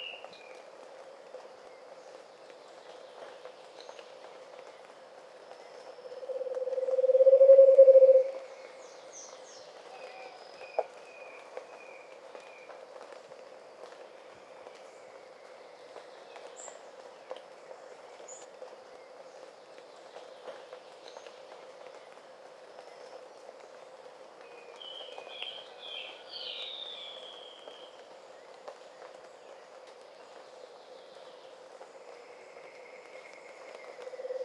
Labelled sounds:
Scaled Antpitta (Grallaria guatimalensis)
- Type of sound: song